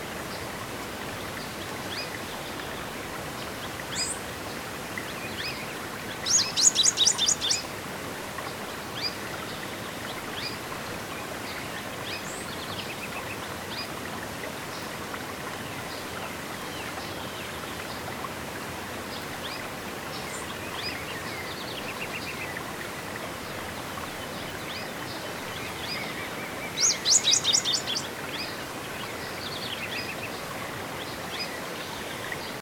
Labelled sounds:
White-winged Brushfinch (Atlapetes leucopterus)
- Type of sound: song